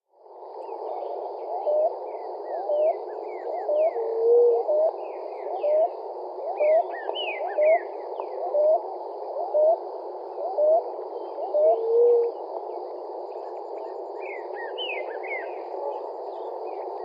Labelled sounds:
Ecuadorian Ground Dove (Columbina buckleyi)
- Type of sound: song
- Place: Jaén area, Cajamarca, Peru
- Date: 2007-12-26 16:45
- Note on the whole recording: ID certainty 100%. (Archiv. tape 522 side A track 95 seq. B)